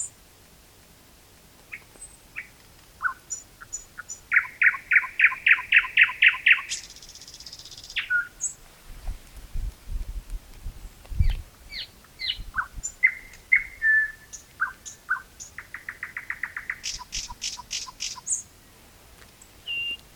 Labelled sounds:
Thrush Nightingale (Luscinia luscinia)
- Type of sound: song